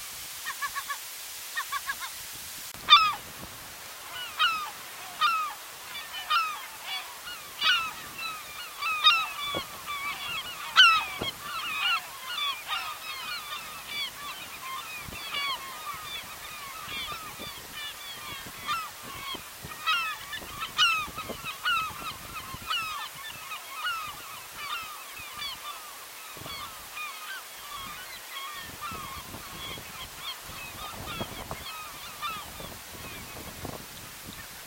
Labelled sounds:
American Herring Gull (Larus smithsonianus)